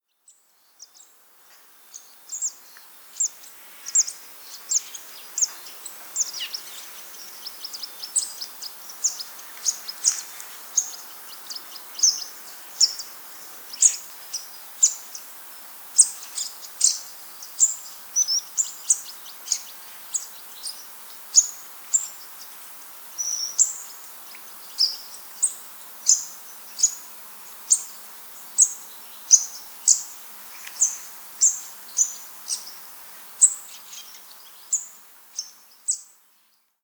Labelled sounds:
Zitting Cisticola (Cisticola juncidis)
- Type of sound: song
- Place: Alt Empordà (near Castelló d'Empúries), Girona, Catalunya, Spain
- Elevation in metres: 0
- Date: 2019-08-15 08:48